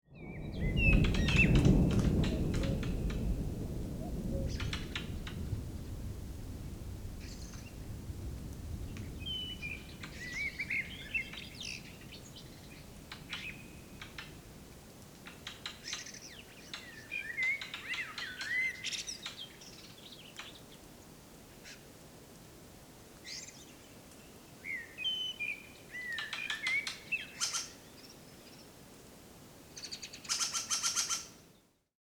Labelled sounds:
Ring Ouzel (Turdus torquatus)
- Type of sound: call
- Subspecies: amicorum
- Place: Khakestar, Razavi Khorasan Province, Iran
- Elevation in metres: 2000
- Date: 2022-05-02 15:15